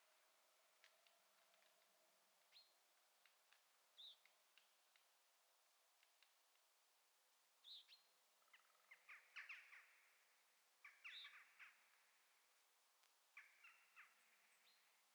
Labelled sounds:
Common Reed Bunting (Emberiza schoeniclus)
- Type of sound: call